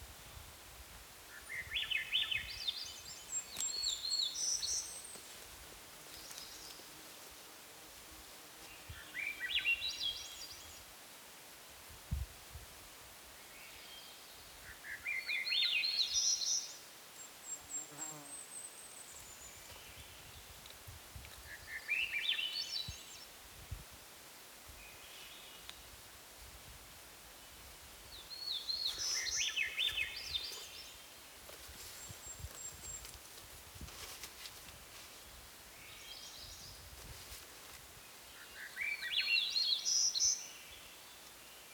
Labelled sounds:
Townsend's Warbler (Setophaga townsendi)
- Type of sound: song
- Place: John Prince Research Forest, Canada
- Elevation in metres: 750
- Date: 2022-06-15 11:30